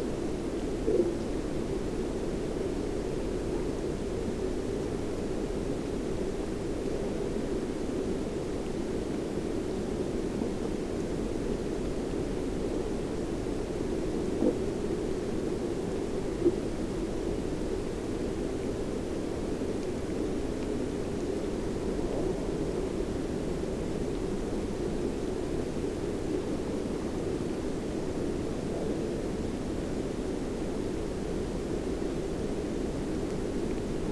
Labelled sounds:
Ural Owl (Strix uralensis)